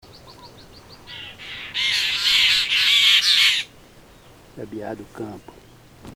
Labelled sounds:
Chalk-browed Mockingbird (Mimus saturninus)
- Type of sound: begging call
- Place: Goiânia, Goiânia, Goiás, Brazil
- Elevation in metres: 800
- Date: 2022-03-04 04:30